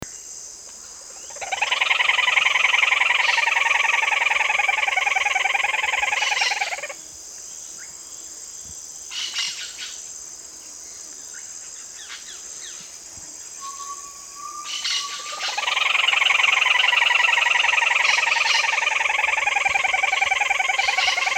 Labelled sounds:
Black-banded Crake (Laterallus fasciatus)
- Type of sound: song
- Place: Rio Chandless - Parque Estadual Chandless, Manoel Urbano - Acre, Brazil
- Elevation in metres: 180
- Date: 2019-05-07 07:00